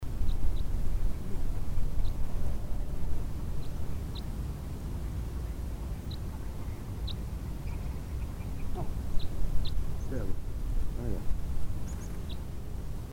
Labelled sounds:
Red Crossbill (Loxia curvirostra)
- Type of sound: flight call
- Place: Harden Quarries, Penistone, South Yorkshire, England, United Kingdom
- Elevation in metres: 400
- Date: 2019-09-18 07:40
- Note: One flew SE alone - avesrares call type N11